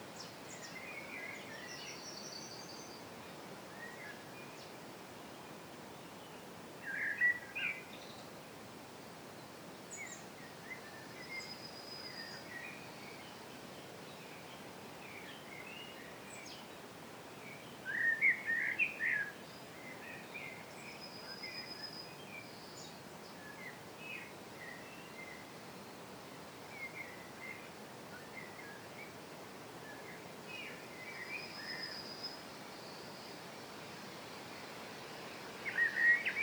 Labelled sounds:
Common Blackbird (Turdus merula)
- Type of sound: song